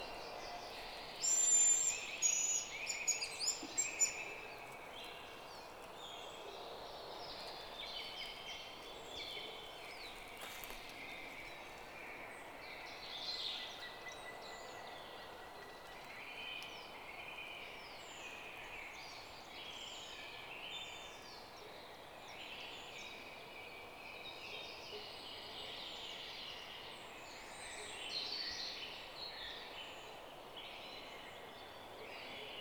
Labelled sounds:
Hazel Grouse (Tetrastes bonasia)
- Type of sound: song
- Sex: male
- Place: Gmina Supraśl (near Grabówka), białostocki, Podlaskie Voivodeship, Poland
- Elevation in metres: 170
- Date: 2014-04-08 18:00